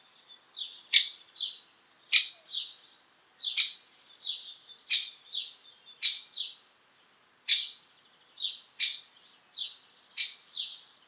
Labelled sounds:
Great Spotted Woodpecker (Dendrocopos major)
- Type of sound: call